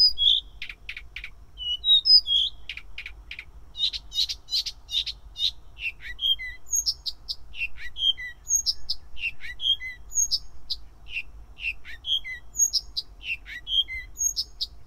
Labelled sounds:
Blyth's Reed Warbler (Acrocephalus dumetorum)